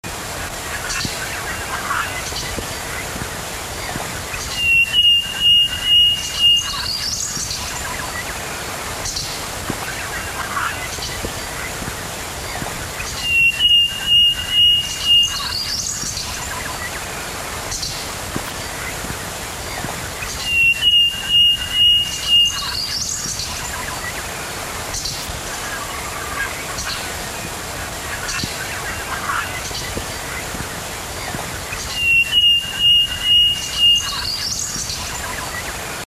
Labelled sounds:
Tawny-crowned Honeyeater (Gliciphila melanops)
- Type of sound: song
- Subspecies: melanops
- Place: Murray-Sunset, Mildura Rural City, Victoria, Australia
- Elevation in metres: 80
- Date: 1989-07-18 10:00